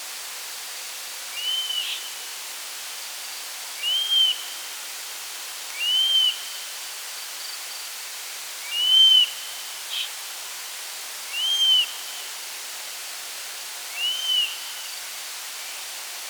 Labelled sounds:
Eurasian Stone-curlew (Burhinus oedicnemus)